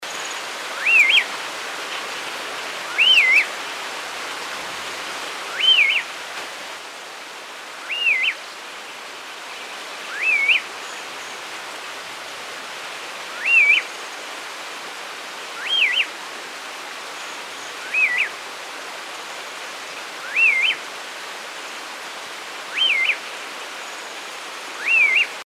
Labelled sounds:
Chestnut-crowned Laughingthrush (Trochalopteron erythrocephalum)
- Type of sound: song
- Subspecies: nigrimentum
- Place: Paro, Bhutan
- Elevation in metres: 2400
- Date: 2012-11-02 03:30
- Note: Bird singing from a small creek gulley